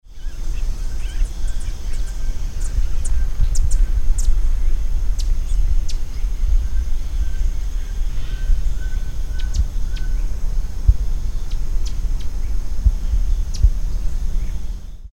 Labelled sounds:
Masked Tanager (Stilpnia nigrocincta)
- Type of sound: call
- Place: S. of Santa Rosa, Madre de Dios, Peru
- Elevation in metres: 450
- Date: 2009-10-01 17:05